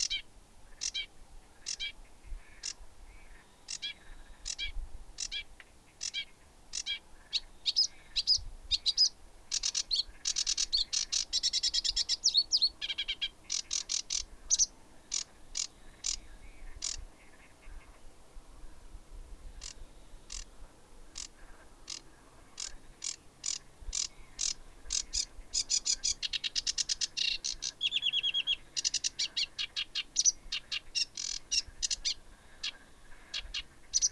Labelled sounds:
Sedge Warbler (Acrocephalus schoenobaenus)